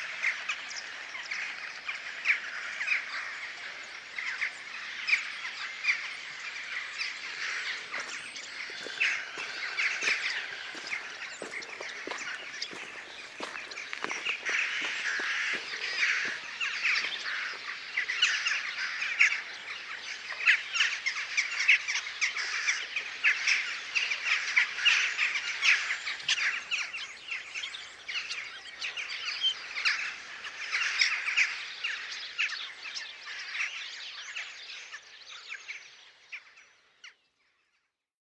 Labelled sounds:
Western Jackdaw (Coloeus monedula)
- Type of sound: call